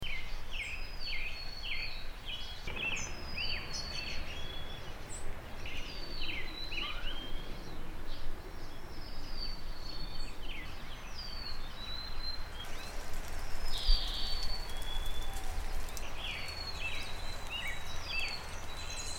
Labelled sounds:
Golden-crowned Sparrow (Zonotrichia atricapilla)
- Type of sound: song
- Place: Swan Lake, Victoria, Vancouver Island, BC, Canada
- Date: 2013-04-30 10:23